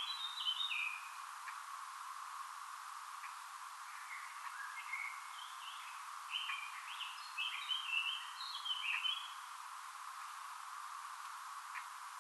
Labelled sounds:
Eurasian Blackcap (Sylvia atricapilla)
- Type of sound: song